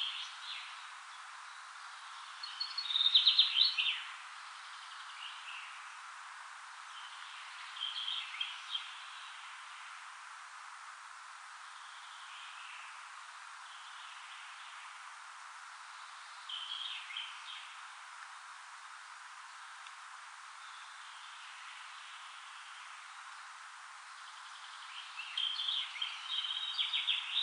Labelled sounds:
Common Chaffinch (Fringilla coelebs)
- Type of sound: song